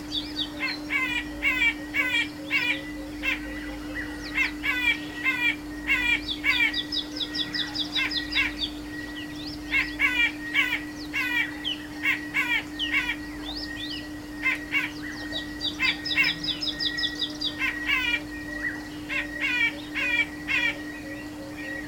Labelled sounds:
Yellow-bellied Greenbul (Chlorocichla flaviventris)
- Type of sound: call